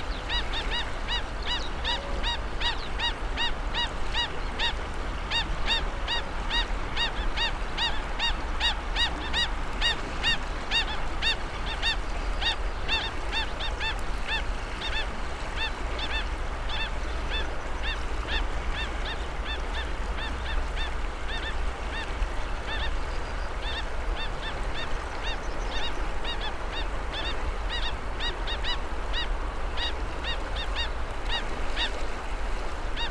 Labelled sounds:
Pied Stilt (Himantopus leucocephalus)
- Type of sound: alarm call